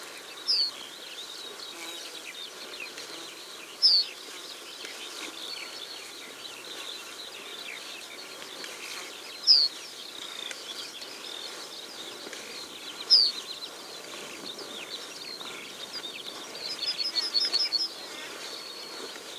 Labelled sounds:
Pine Bunting (Emberiza leucocephalos)
- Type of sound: call, two types of calls
- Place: Kabansky District, Buryatiya Republits, Russian Federation
- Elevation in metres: 460
- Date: 2019-06-22 05:00